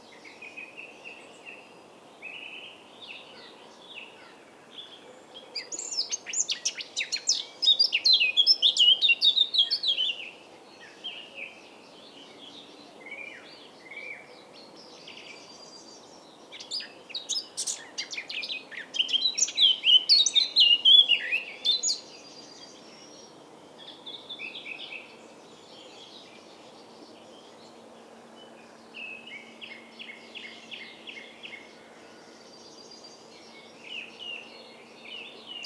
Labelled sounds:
Eurasian Blackcap (Sylvia atricapilla)
- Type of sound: song